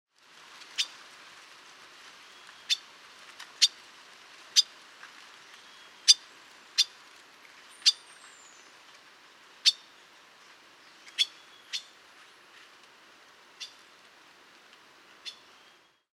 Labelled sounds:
Silver-beaked Tanager (Ramphocelus carbo)
- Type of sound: call
- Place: Peperpot, Commewijne, Suriname
- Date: 2007-03-14